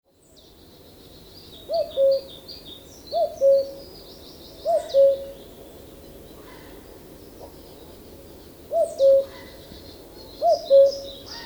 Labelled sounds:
Common Cuckoo (Cuculus canorus)
- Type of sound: song
- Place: Vadestedet, Salten Langsø, Silkeborg Municipality, Central Denmark Region, Denmark
- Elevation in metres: 30
- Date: 1989-05-12 05:00